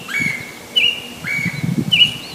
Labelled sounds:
Red-headed Woodpecker (Melanerpes erythrocephalus)
- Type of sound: call
- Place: Sterling, Worcester County, Massachusetts, United States
- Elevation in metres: 180
- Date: 2015-05-06 10:30
- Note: rarity for the county